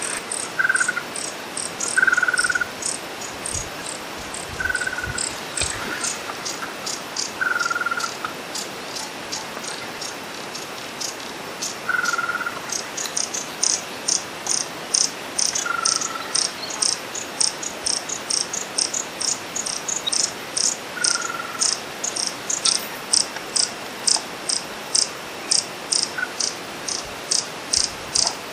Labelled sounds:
Glittering-bellied Emerald (Chlorostilbon lucidus)
- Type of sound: song
- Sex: male
- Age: adult
- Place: Santa Rita do Novo Destino, Goiás, Chácara Jayrson, Brazil
- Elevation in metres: 500
- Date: 2020-07-26 9:05